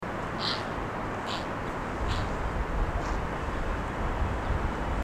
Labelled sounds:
Grey Heron (Ardea cinerea)
- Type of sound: flight call
- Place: 大稻埕碼頭 (near Taipei), Taipei City, Taiwan
- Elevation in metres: 0
- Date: 2015-01-28